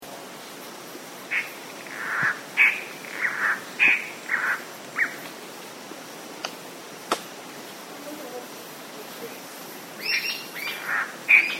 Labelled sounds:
Grey Antbird (Cercomacra cinerascens)
- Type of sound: song
- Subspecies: iterata
- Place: Andrew's Camp, Noel Kempff Mercado NP, Santa Cruz, Bolivia
- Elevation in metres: 200
- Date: 1993-04-09 11:00